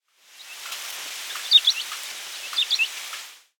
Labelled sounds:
Stubble Quail (Coturnix pectoralis)
- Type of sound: song
- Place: Yenda, New South Wales, Australia
- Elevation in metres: 130
- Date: 2013-10-14 16:00